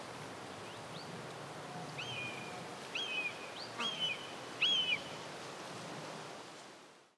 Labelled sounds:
Common Buzzard (Buteo buteo)
- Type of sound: flight call
- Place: Gmina Jemielno (near Osłowice), górowski, Województwo dolnośląskie, Poland
- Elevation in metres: 140
- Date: 2021-08-07 12:45